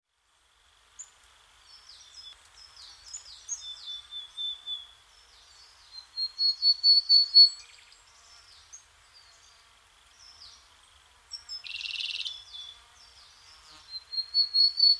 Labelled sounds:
Willow Tit (Poecile montanus)
- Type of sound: song
- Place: Vaulnaveys-le-Bas, Isère, Auvergne-Rhône-Alpes, France
- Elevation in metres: 1300
- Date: 2016-09-11 10:30